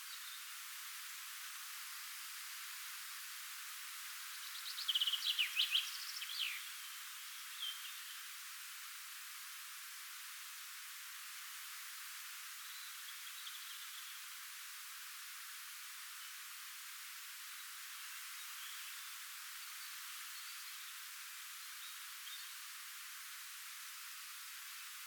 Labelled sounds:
Common Chaffinch (Fringilla coelebs)
- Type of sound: song